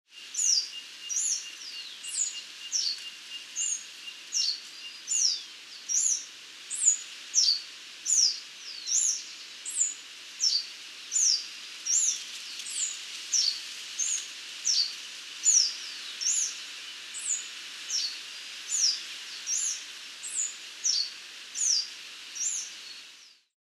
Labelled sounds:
White-naped Brushfinch (Atlapetes albinucha)
- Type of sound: song
- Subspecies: brunnescens
- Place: Finca Lerida, Panama
- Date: 2015-03-04 05:30